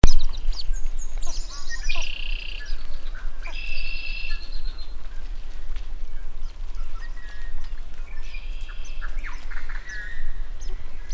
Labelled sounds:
Blåvingeand (Anas discors)
- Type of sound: call
- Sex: female, male
- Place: 3 km south of Fishing Lake, SK, Canada
- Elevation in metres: 3
- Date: 2013-06-07 10:33